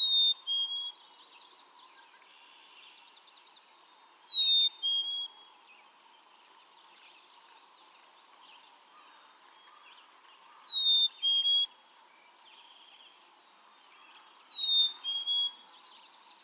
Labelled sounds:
Black-capped Chickadee (Poecile atricapillus)